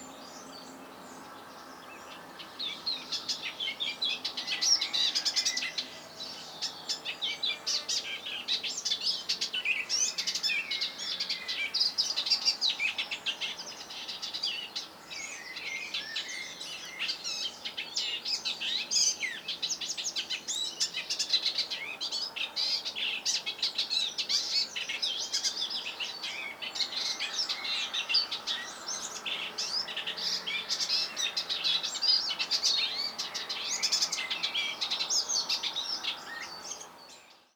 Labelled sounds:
Western Olivaceous Warbler (Iduna opaca)
- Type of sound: song